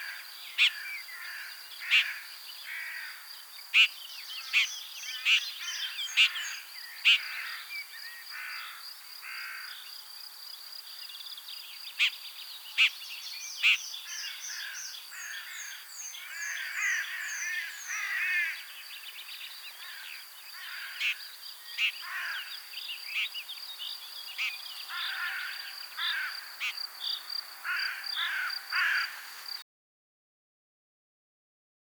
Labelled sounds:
Red-backed Shrike (Lanius collurio)